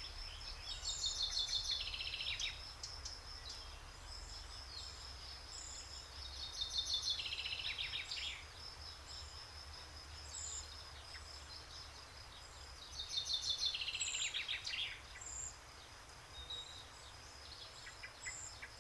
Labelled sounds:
Common Chaffinch (Fringilla coelebs)
- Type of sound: song